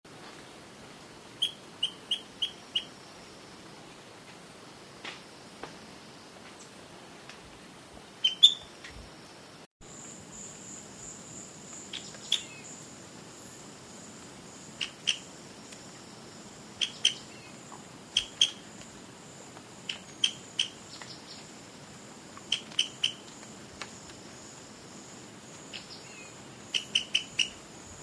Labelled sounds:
Scale-crested Pygmy Tyrant (Lophotriccus pileatus)
- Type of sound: call
- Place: RNA Arrierito Antioqueño, Anorí, Antioquia, Colombia
- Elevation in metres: 1600
- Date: 2007-06-09